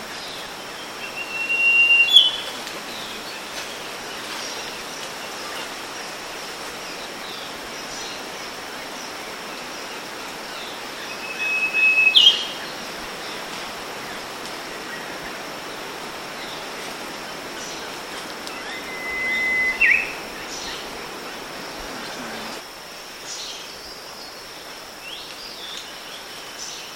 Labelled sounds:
Tanimbar Bush Warbler (Horornis carolinae)
- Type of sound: song
- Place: Yamdena, West Maluku Tenggara, Maluku, Indonesia
- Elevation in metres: 90
- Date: 2014-10-20 09:30